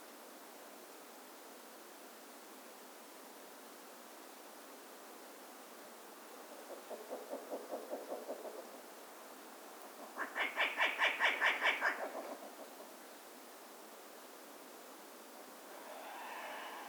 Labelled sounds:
Rufous-legged Owl (Strix rufipes)